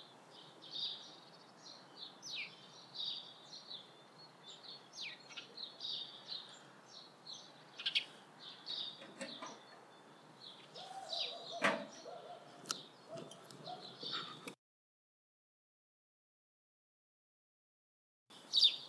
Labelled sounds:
House Sparrow (Passer domesticus)
- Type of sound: call